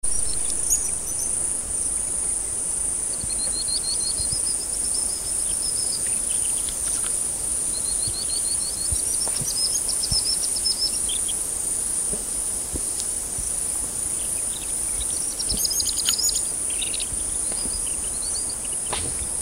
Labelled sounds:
Tit Hylia (Pholidornis rushiae)
- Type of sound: call
- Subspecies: ussheri
- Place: Antwikwaa, Kakum National Park, Ghana
- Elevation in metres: 100
- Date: 2010-03-03
- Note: Three birds moving through the middle canopy chattering to each other